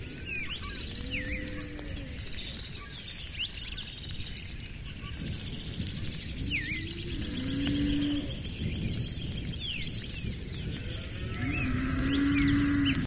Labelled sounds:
Plain Inezia (Inezia inornata)
- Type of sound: song